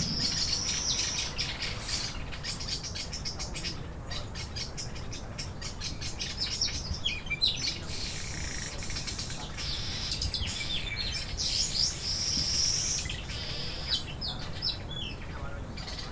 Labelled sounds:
Village Weaver (Ploceus cucullatus)
- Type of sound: song